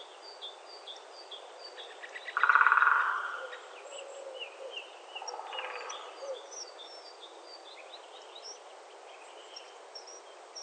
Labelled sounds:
Great Spotted Woodpecker (Dendrocopos major)